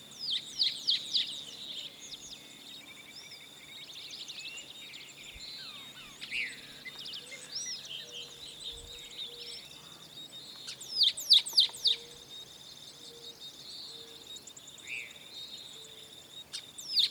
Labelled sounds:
Canyon Towhee (Melozone fusca)
- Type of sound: song, wing beats
- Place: Walsenburg, Huerfano County, Colorado, United States
- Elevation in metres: 1900
- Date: 2018-06-22 5:30